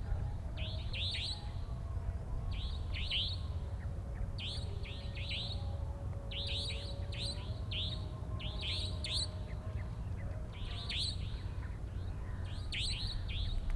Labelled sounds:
Savanna Nightjar (Caprimulgus affinis)
- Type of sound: flight call